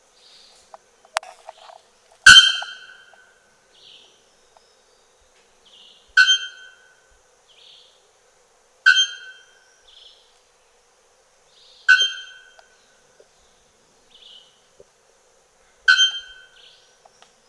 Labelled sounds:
Bare-throated Bellbird (Procnias nudicollis)
- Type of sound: song